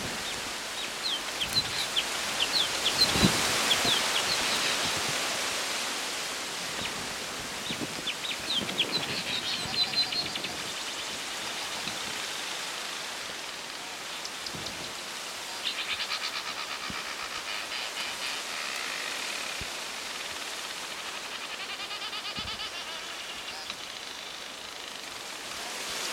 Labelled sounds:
Bocage's Weaver (Ploceus temporalis)
- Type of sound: song
- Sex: male
- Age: adult
- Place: Ussoke (near Cangôma), Londuimbale, Huambo, Angola
- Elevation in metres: 1700
- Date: 2018-05-16 10:30
- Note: Several males building nests in a tree in very tall grassland. Considerable wind interference, but no noise reduction performed